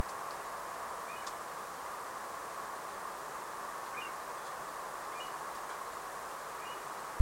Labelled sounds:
Common Gull (Larus canus)
- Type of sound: flight call
- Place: Maarn, Utrechtse Heuvelrug, Utrecht, Netherlands
- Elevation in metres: 10
- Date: 2018-04-03 04:30